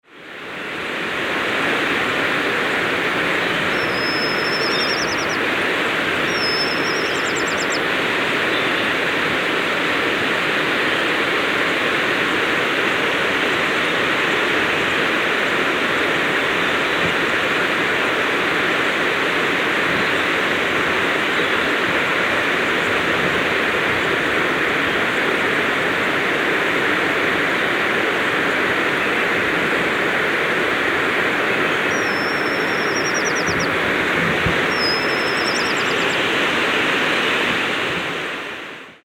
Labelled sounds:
White-rumped Hawk (Parabuteo leucorrhous)
- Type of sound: call, call from perch
- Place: Napo: 'Cabañas San Isidro', 1-2 km SW Cosanga, Ecuador
- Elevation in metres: 2100
- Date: 1995-03-12 11:45